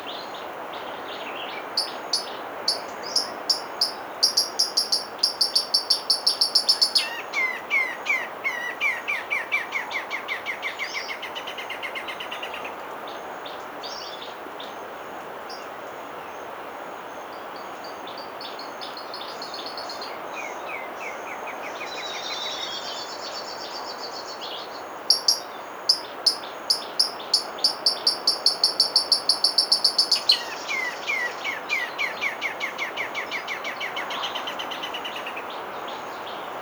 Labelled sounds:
Green Malkoha (Ceuthmochares australis)
- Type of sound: call
- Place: Sibaya Coastal Conservancy, eThekwini Metropolitan Municipality, KwaZulu-Natal, South Africa
- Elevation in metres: 30
- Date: 2023-02-11 08:30